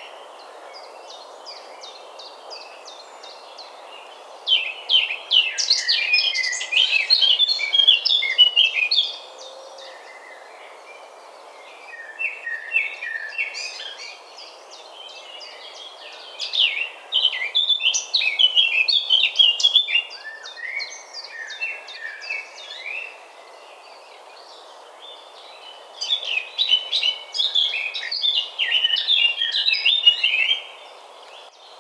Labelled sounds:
Eurasian Blackcap (Sylvia atricapilla)
- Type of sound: song